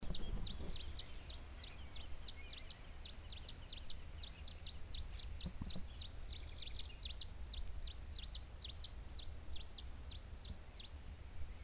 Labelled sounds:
Long-tailed Reed Finch (Donacospiza albifrons)
- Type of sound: song
- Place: Estancia Virocay, Virasoro, Corrientes, Argentina
- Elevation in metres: 50
- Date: 2011-09-05